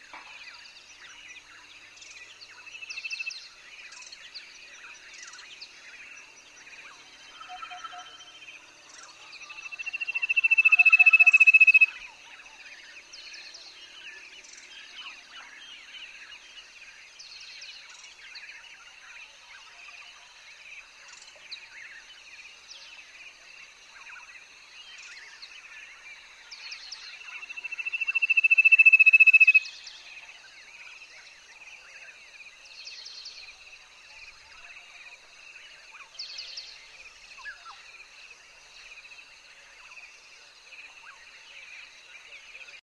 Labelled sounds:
Trilling Cisticola (Cisticola woosnami)
- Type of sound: song